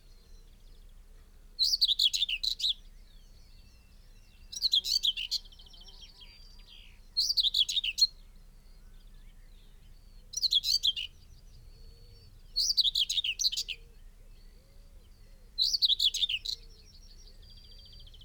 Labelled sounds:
Common Whitethroat (Curruca communis)
- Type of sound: song